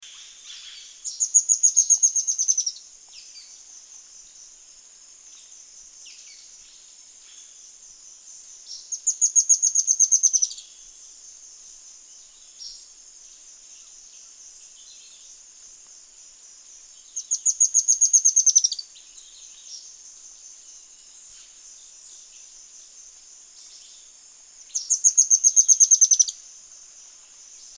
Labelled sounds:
Ash-browed Spinetail (Cranioleuca curtata)
- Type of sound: song
- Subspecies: cisandina
- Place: Miazi, Zamora-Chinchipe, Ecuador
- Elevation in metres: 950
- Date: 2011-08-14 16:00